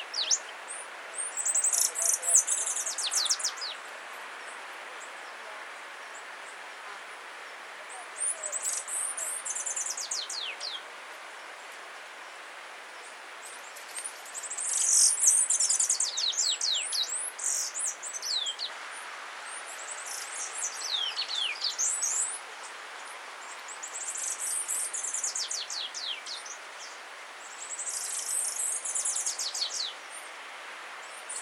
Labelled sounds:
Cuzco Brushfinch (Atlapetes canigenis)